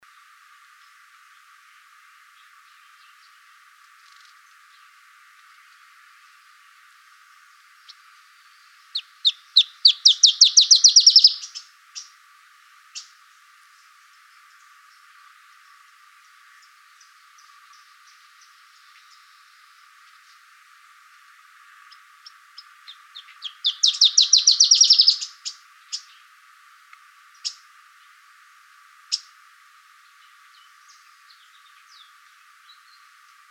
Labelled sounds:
Black-crested Warbler (Myiothlypis nigrocristata)
- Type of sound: song
- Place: Bogotá, Cerro de Monserrate, Colombia
- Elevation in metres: 3200
- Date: 2021-12-24 07:00